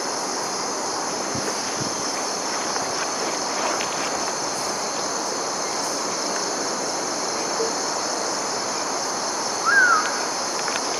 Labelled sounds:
Barred Eagle-Owl (Bubo sumatranus)
- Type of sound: Call